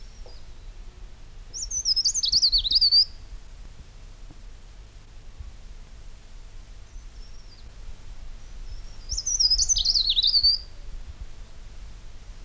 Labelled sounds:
Scaly-breasted Cupwing (Pnoepyga albiventer)
- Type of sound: song
- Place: Darjeeling, Darjeeling, West Bengal, India
- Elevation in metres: 2400
- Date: 1989-05-13 09:40
- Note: Two birds in ferns and bushes, close to ground. In tall, mossy conifer forest at 2400m on Tiger Hill